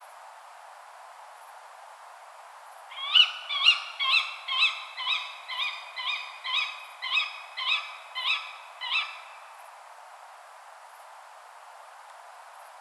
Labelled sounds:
Tawny Owl (Strix aluco)
- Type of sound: call
- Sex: female
- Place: Augsburg, east of Siebenbrunn, Bavarian Swabia, Bavaria (Freuwe), Germany
- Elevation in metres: 500
- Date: 2014-08-13 02:00
- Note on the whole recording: in mixed forest...sound was trapped - first call by 00:02 - second call by 01:05